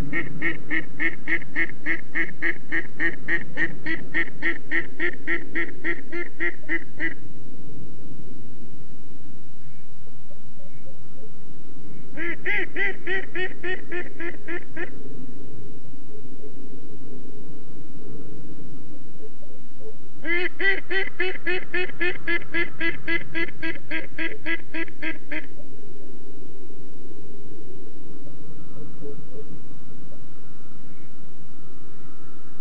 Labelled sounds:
Mallard (Anas platyrhynchos)
- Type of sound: call